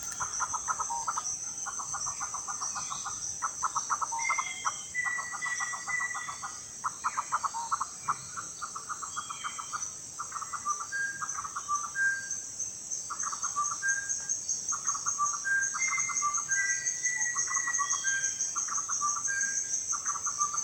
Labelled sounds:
Song Wren (Cyphorhinus phaeocephalus)
- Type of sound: call, song
- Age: adult
- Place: Pipeline Road, Soberania National Park, Panama
- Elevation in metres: 70
- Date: 2020-07-30 08:28
- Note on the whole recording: These were different Song Wrens from those recorded a few minutes earlier in XC580489